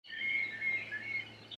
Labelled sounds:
Common Blackbird (Turdus merula)
- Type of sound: song
- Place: Locarno, Locarno, Ticino, Switzerland
- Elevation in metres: 200
- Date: 2017-06-03 09:00